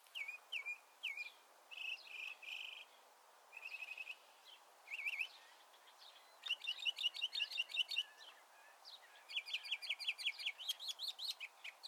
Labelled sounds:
Northern Mockingbird (Mimus polyglottos)
- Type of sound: call, imitation, song
- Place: Secaucus, Hudson County, New Jersey, United States
- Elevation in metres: 0
- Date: 2016-05-13 11:00
- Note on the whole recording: mimicry of many spp